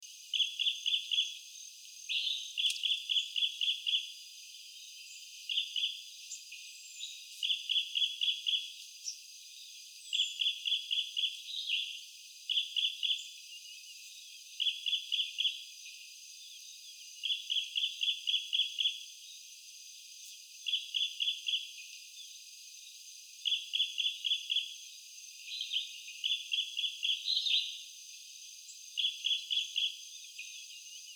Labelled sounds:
Bar-throated Apalis (Apalis thoracica)
- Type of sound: call
- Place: Kurisa Moya, Tzaneen, Limpopo, South Africa
- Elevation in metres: 1500
- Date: 2019-01-15 07:00